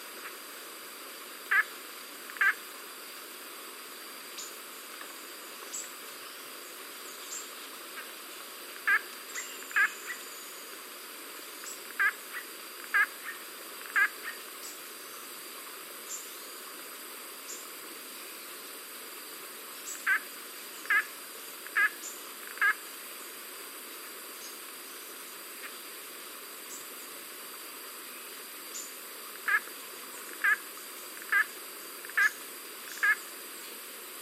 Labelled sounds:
Rio de Janeiro Antbird (Cercomacra brasiliana)
- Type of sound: call
- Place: Boa Nova wet forest, Bahia, Brazil
- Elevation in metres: 800
- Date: 2017-03-16 08:30